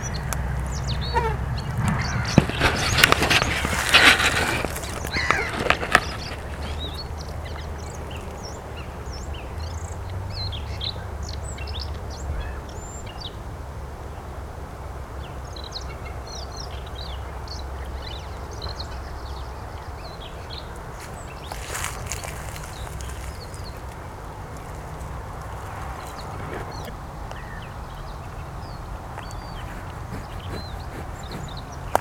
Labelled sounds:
Siberian Rubythroat (Calliope calliope)
- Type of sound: song